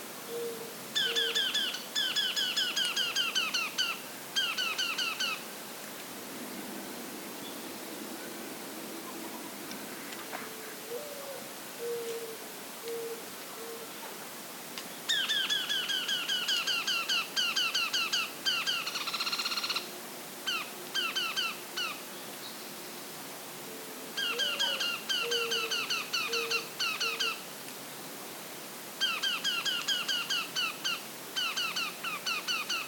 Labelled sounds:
Rufous-crowned Sparrow (Aimophila ruficeps)
- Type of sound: alarm call
- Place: Rubio Canyon, Altadena, San Gabriel Mountains, Los Angeles County, California, United States
- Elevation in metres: 550
- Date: 2020-05-28 20:00